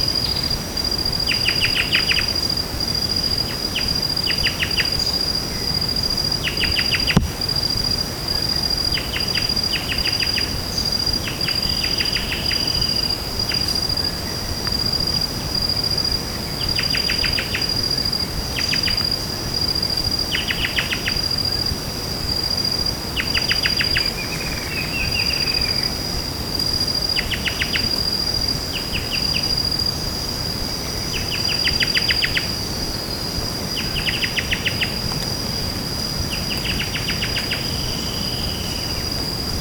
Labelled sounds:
Rufous-margined Antwren (Herpsilochmus rufimarginatus)